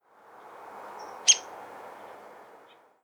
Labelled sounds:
Downy Woodpecker (Dryobates pubescens)
- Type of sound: call
- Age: adult
- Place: Atascadero, San Luis Obispo County, California, United States
- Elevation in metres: 240
- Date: 2020-01-11 12:21
- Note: Residental area near river bed. (Sennheiser ME 62 omni mic, 24 inch Roché parabola, Marantz PMD 661 recorder.)